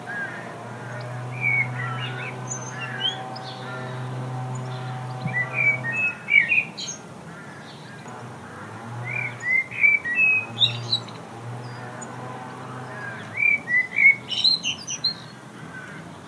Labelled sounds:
Common Blackbird (Turdus merula)
- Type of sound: song
- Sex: male
- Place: Home, Highland Council, Scotland, United Kingdom
- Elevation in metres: 70
- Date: 2020-04-27 12:00
- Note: Repeated song observed from Male